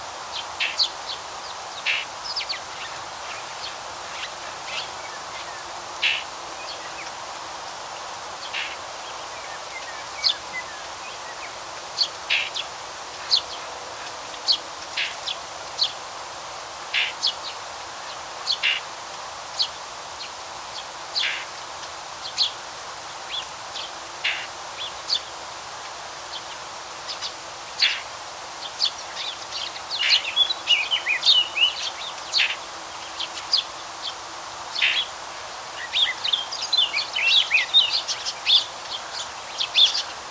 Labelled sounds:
Common Whitethroat (Curruca communis)
- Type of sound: call
- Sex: male
- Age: adult
- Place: Mala Mlaka, City of Zagreb, Croatia
- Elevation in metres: 110
- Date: 2022-07-19 07:18